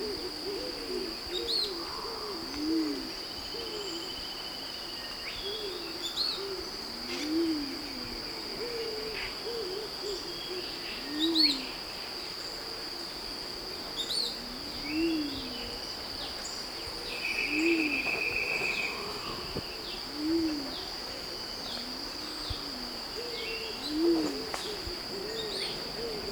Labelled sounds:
Rufous-sided Gerygone (Gerygone dorsalis)
- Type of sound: call
- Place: Mt Taur, ROmang Island, Maluku Barat Daya, Maluku, Indonesia
- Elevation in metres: 400
- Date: 2010-10-15 09:30